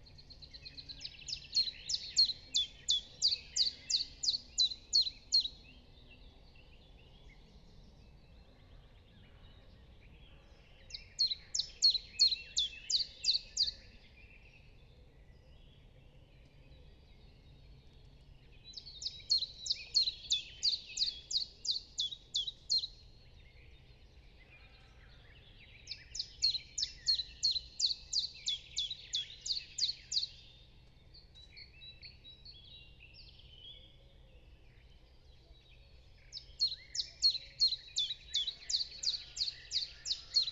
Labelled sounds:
Common Chiffchaff (Phylloscopus collybita)
- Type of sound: song